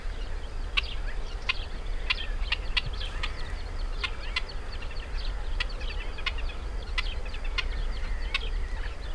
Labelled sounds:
Great Reed Warbler (Acrocephalus arundinaceus)
- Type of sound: call
- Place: Mas d'Agon, Camargue, France
- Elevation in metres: 0
- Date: 2023-07-25 18:00